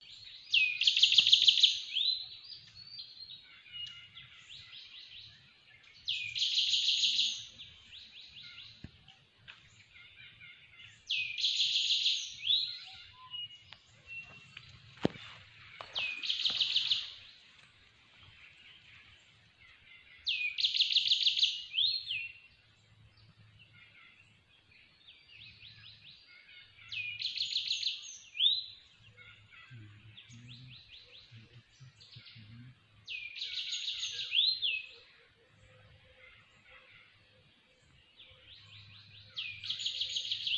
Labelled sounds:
Cinnamon Bracken Warbler (Bradypterus cinnamomeus)
- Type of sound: song
- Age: adult
- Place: Loitokitok forest community, Kajiado County, Kenya
- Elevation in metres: 1900
- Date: 2021-12-05 8:39
- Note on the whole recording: calling in riverine forest understorey